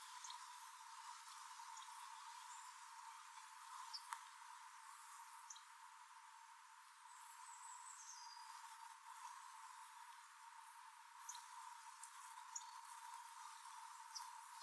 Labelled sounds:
Yellowhammer (Emberiza citrinella)
- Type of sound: call